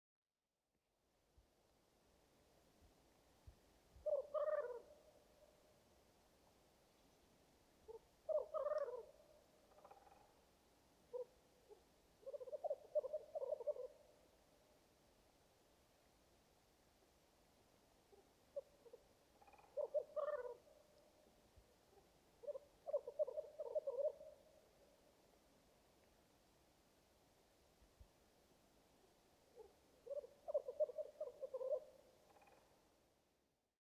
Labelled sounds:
Black Grouse (Lyrurus tetrix)
- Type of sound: song
- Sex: male
- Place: Mora Municipality, Dalarna County, Sweden
- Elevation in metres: 340
- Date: 2023-02-28 07:30